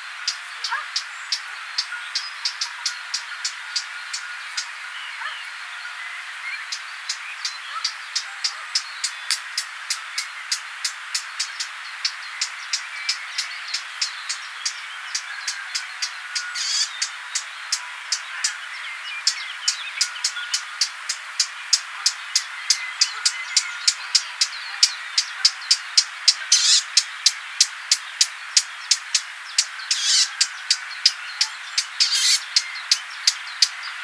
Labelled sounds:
Eurasian Blackcap (Sylvia atricapilla)
- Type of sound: alarm call